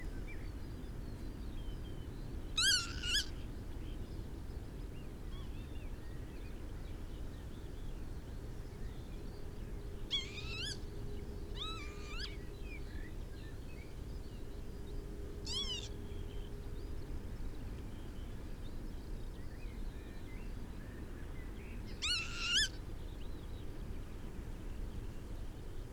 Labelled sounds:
Northern Lapwing (Vanellus vanellus)
- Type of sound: call
- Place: Ryedale District (near Helperthorpe), North Yorkshire, England, United Kingdom
- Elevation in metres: 80
- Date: 2013-05-21 08:24
- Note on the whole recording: Lapwing call ... not filtered ... parabolic ... windy